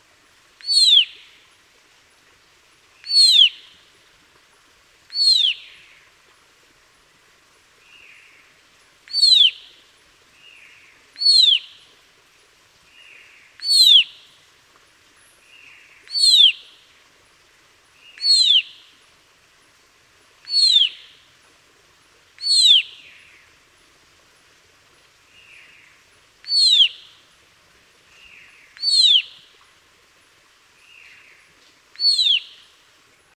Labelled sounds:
Turquoise Jay (Cyanolyca turcosa)
- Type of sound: call